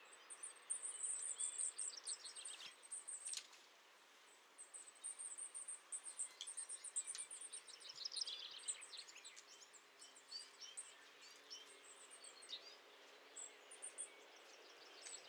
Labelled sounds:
Goldcrest (Regulus regulus)
- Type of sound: alarm call, call, flight call
- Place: Le Reposoir, Haute-Savoie, Auvergne-Rhône-Alpes, France
- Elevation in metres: 1800
- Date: 2020-06-13 07:30